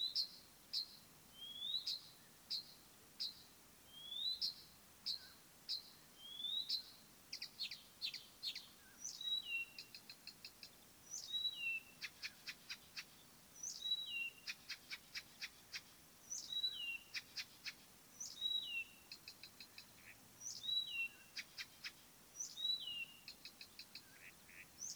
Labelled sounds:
Blyth's Reed Warbler (Acrocephalus dumetorum)
- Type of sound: song